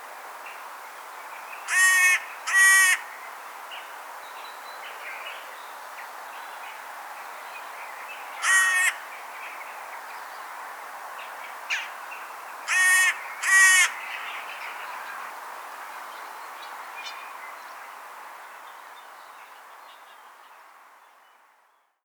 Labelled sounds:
Carrion Crow (Corvus corone)
- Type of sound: call